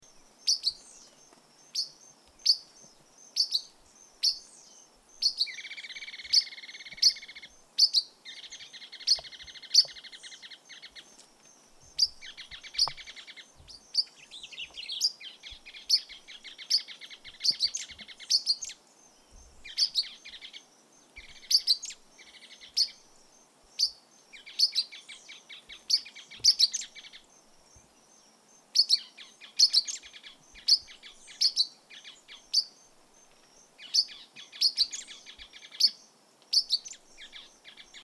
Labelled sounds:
Black-throated Saltator (Saltatricula atricollis)
- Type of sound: call
- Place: Três Lagoas, Mato Grosso do Sul, Brazil
- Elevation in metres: 320
- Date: 2012-06-30 06:30
- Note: FNJV 29744 - Casa da Floresta